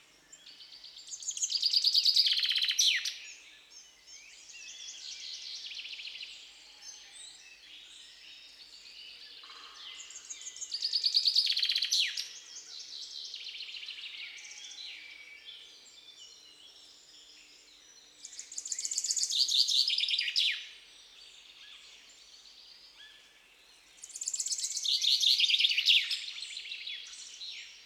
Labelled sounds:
Common Chaffinch (Fringilla coelebs)
- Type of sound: song